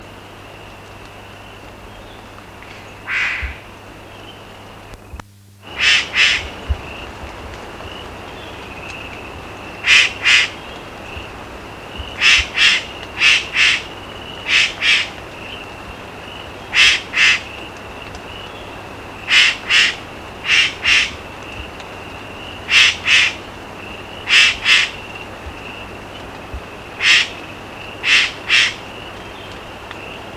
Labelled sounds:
White-collared Jay (Cyanolyca viridicyanus)
- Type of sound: call
- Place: Cocha Cashu Biological Station, Manu National Park, Peru
- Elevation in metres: 2900
- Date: 2001-10-20
- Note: Response to playback. Bird approached on playback. series calls. Habitat: Evergreen lowland forest, Flood plain forest. Ref: CR02A081